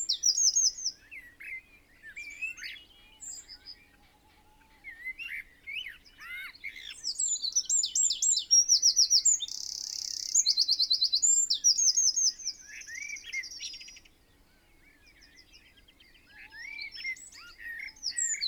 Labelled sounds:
Eurasian Wren (Troglodytes troglodytes)
- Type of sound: song